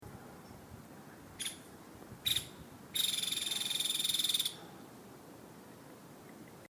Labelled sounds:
Nuttall's Woodpecker (Dryobates nuttallii)
- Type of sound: call
- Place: Monterey, Monterey County, California, United States
- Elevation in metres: 60
- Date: 2014-06-19 14:00